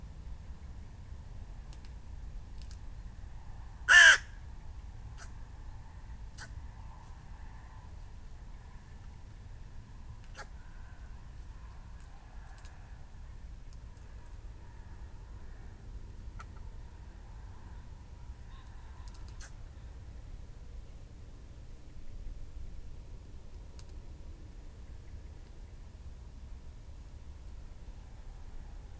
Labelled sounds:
Carrion Crow (Corvus corone)
- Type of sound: call
- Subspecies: corone
- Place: Ryedale District (near Helperthorpe), North Yorkshire, England, United Kingdom
- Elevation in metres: 80
- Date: 2018-12-26 08:30
- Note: Crow call ... not filtered ... lavalier mics clipped to hedgerow ... background noise